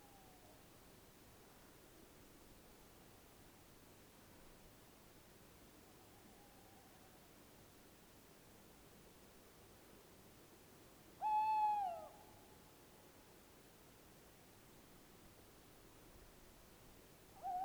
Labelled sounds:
Tawny Owl (Strix aluco)
- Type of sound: call